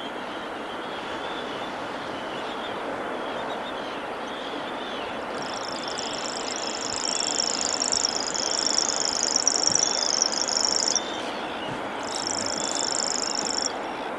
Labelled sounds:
Common Grasshopper Warbler (Locustella naevia)
- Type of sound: song